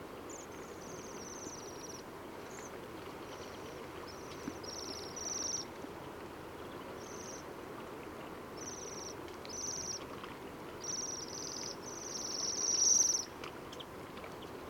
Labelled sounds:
Bohemian Waxwing (Bombycilla garrulus)
- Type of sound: call